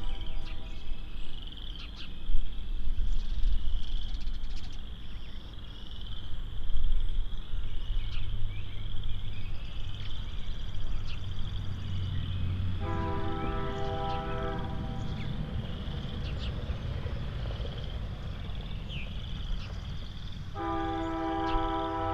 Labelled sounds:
Purple Martin (Progne subis)